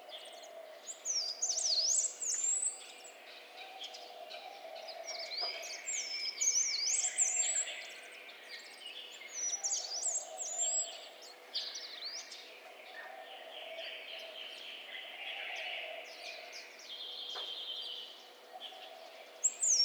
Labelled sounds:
Yellow-browed Warbler (Phylloscopus inornatus)